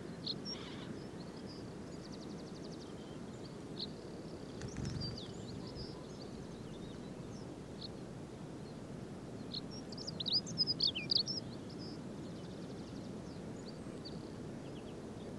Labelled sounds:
Dunnock (Prunella modularis)
- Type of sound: song